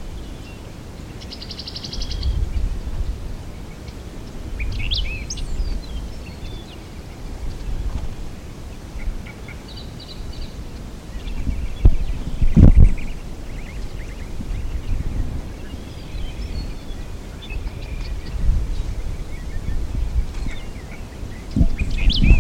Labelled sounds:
White-eyed Vireo (Vireo griseus)
- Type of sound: song